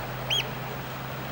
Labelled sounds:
Eurasian Oystercatcher (Haematopus ostralegus)
- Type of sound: call
- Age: adult
- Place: Stryn, Vestland, Norway
- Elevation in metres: 40
- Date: 2017-06-21 18:56
- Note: Recording modifications: No modifications. Canon 1100D (audio extracted from the video). Behaviour: Bird nesting on the rooftop of a camping cabin. Habitat: Lake Olden, between the fjords of the Jostedalsbreen National Park